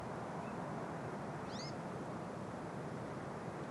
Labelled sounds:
Fieldfare (Turdus pilaris)
- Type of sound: nocturnal flight call, Nasal call
- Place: Barleycove, County Cork, Ireland
- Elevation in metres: 0
- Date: 2022-11-30 07:30